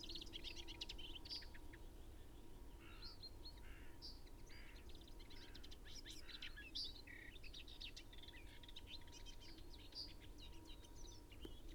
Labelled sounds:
Lesser Whitethroat (Curruca curruca)
- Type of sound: song